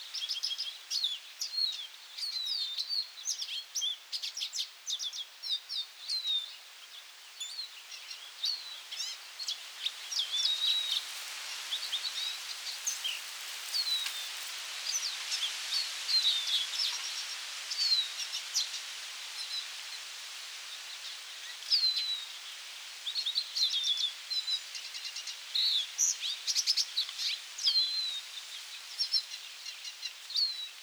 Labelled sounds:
Lesser Goldfinch (Spinus psaltria)
- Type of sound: song